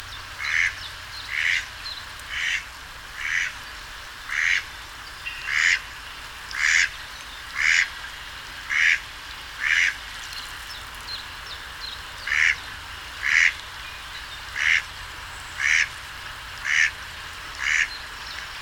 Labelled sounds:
Mallard (Anas platyrhynchos)
- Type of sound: call
- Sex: male
- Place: Toulouse, Haute-Garonne, Occitanie, France
- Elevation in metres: 150
- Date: 2018-03-28 10:00